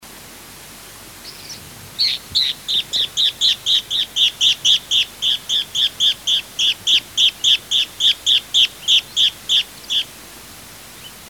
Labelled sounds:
Steinbach's Canastero (Pseudasthenes steinbachi)
- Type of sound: chatter
- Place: Salta: Los Colorados (2), PN Cardones, Argentina
- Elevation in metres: 2791
- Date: 2019-01-23 07:18
- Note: Bird from pair 2 in response to playback of song. On red soil. Birds in all 4 territories rarely and only briefly responded to playback of song with song, but all came in immediately, responding agitatedly with calls. See also under Remarks to XC 457371. Compare with chatter of Asthenes dorbignyi XC457375